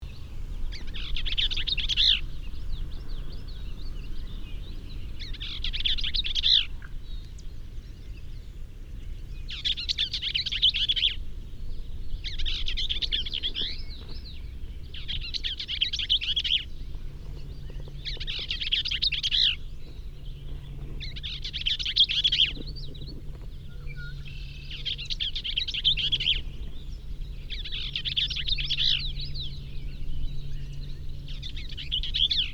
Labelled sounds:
Bell's Vireo (Vireo bellii)
- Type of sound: song
- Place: Highland (near Denton), Lancaster County, Nebraska, United States
- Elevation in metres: 400
- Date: 2014-06-02 09:00